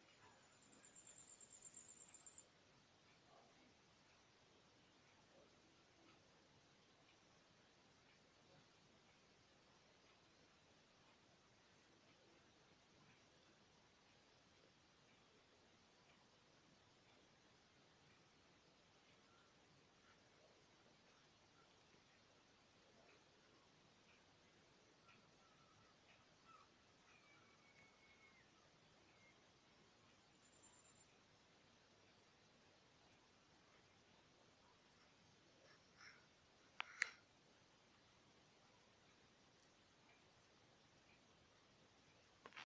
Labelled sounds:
Common Firecrest (Regulus ignicapilla)
- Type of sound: song